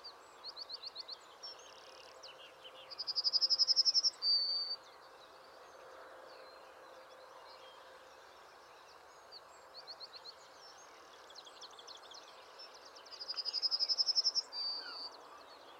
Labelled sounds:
Yellowhammer (Emberiza citrinella)